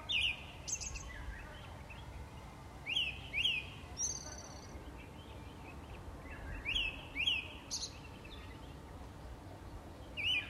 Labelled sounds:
Black-breasted Thrush (Turdus dissimilis)